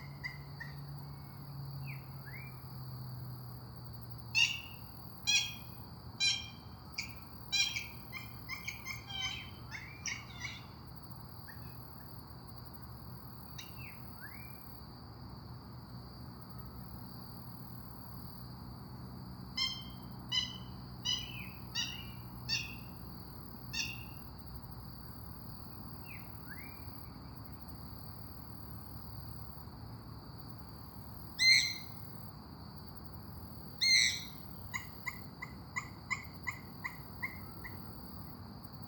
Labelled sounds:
Dusky Moorhen (Gallinula tenebrosa)